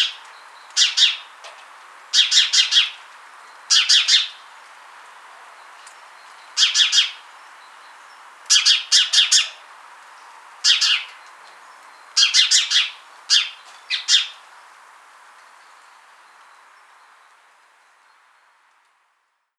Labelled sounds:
House Sparrow (Passer domesticus)
- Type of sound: call